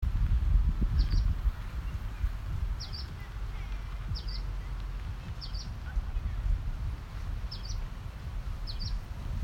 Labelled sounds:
Hume's Leaf Warbler (Phylloscopus humei)
- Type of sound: call
- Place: Al Khiran, Al Ahmadi Governorate, Kuwait
- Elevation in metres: 0
- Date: 2020-01-22 15:30